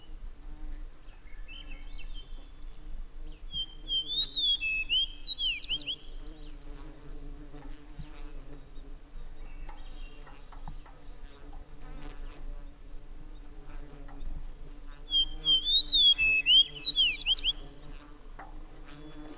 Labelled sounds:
Red Fox Sparrow (Passerella iliaca)
- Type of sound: song
- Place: Little Mecatina River, Newfoundland and Labrador, Canada
- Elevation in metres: 280
- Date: 2013-07-06 19:15
- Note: Bird singing on breeding grounds